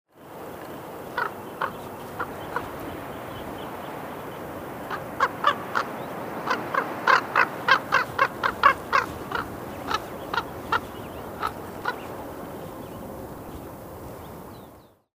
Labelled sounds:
Northern Raven (Corvus corax)
- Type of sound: flight call
- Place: Kitchen Creek Rd, south section, Cleveland National Forest, San Diego County, California, United States
- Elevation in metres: 1300
- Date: 2015-04-08 06:46
- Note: briefly followed Red-tailed Hawk and made these calls